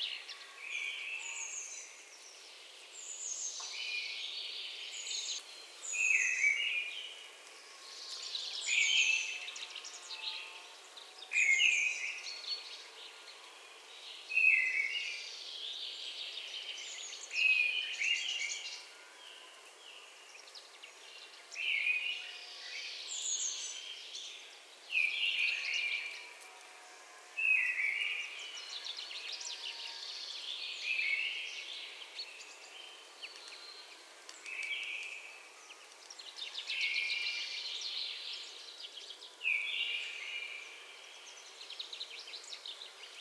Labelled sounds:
Grey-headed Woodpecker (Picus canus)
- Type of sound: song